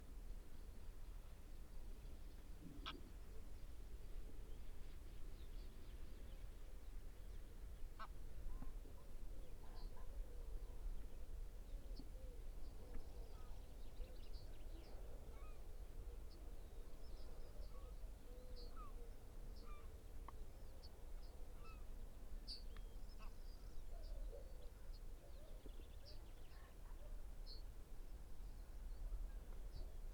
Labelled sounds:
Greylag Goose (Anser anser)
- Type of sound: call, flight call
- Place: Ryedale District, (near West Lutton), North Yorkshire, England, United Kingdom
- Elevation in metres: 100
- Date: 2021-04-09 07:31